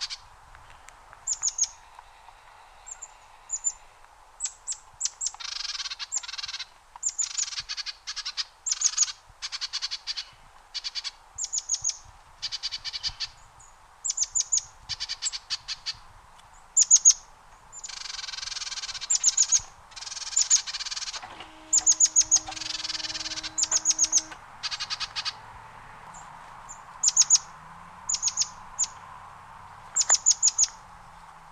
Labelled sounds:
Bridled Titmouse (Baeolophus wollweberi)
- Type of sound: call